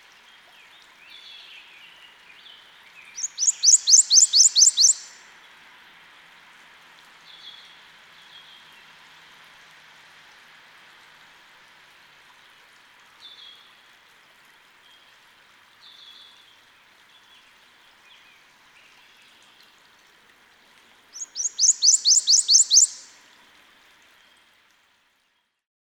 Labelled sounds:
Prothonotary Warbler (Protonotaria citrea)